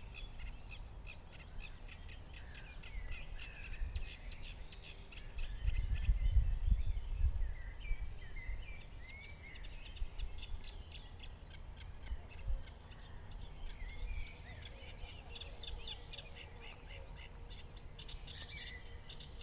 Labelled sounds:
Eurasian Reed Warbler (Acrocephalus scirpaceus)
- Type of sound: song